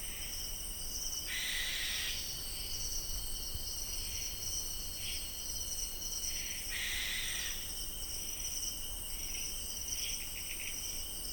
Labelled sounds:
Western Barn Owl (Tyto alba)
- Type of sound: call